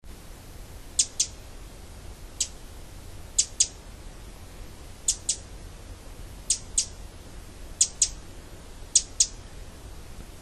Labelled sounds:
Pacific Wren (Troglodytes pacificus)
- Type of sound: call
- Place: Rocky Point Bird Observatory, Metchosin, Vancouver Island, BC, Canada
- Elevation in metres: 0
- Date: 2011-09-01 09:00